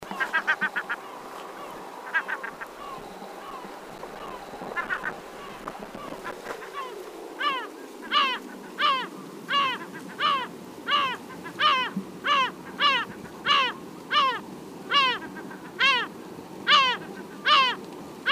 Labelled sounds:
Caspian Gull (Larus cachinnans)
- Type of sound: alarm call
- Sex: female, male
- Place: Urszulin (near Zabrodzie), Włodawa County, Lublin Voivodeship, Poland
- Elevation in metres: 160
- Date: 2012-03-12 12:00
- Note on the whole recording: Colony about 32 Pairs; some birds can be hybrids among L. cachinans and L. Larus michahellis